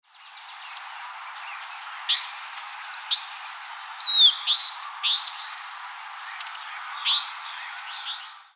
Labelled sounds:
Baglafecht Weaver (Ploceus baglafecht)
- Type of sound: call, song
- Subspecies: reichenowi
- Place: Langata, Nairobi, Kenya
- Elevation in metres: 1810
- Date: 2014-10-30 07:45